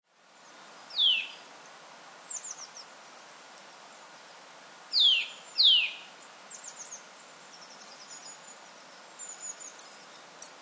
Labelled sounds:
Eurasian Nuthatch (Sitta europaea)
- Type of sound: call, song
- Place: Vogelbos O, Meijendel, Wassenaar, ZH, Netherlands
- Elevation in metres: 3
- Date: 2012-02-20 09:55
- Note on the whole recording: Low-intensity song, flight-calls and pecking. [52.127, 4.330]